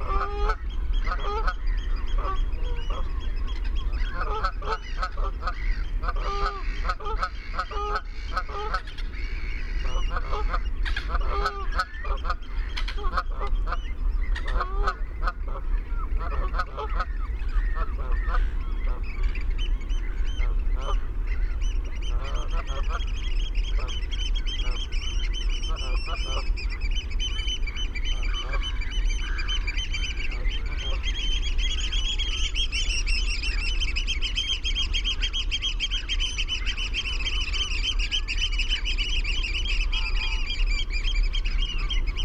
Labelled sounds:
Canada Goose (Branta canadensis)
- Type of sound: call